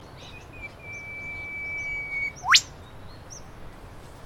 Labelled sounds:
Eastern Whipbird (Psophodes olivaceus)
- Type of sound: song
- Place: Long Reef Beach, Sydney, Australia
- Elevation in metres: 0
- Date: 2015-04-12 08:00